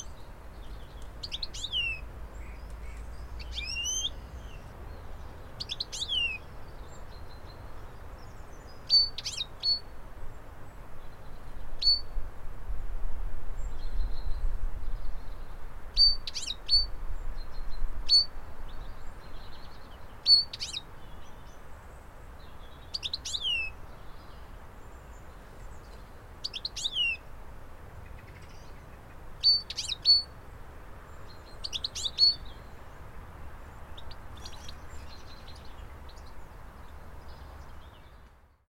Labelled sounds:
European Goldfinch (Carduelis carduelis)